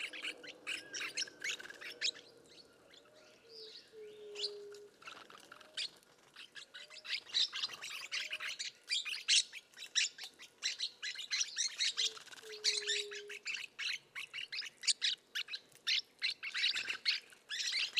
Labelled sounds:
Mexican Parrotlet (Forpus cyanopygius)
- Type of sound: call